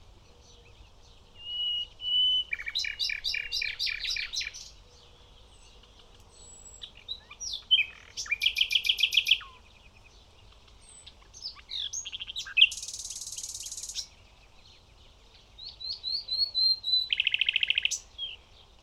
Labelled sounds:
Common Nightingale (Luscinia megarhynchos)
- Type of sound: song